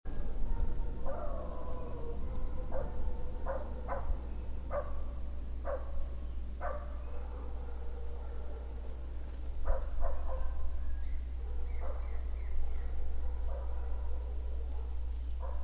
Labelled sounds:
Plushcap (Catamblyrhynchus diadema)
- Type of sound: call
- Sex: female, male
- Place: Floresta de la sabana, vereda Márquez, La Calera, Cundinamarca, Colombia
- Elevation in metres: 2800
- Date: 2017-12-29 09:00
- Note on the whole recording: Familiar group of three individuals foraging in Chusquea bamboo inside secondary forest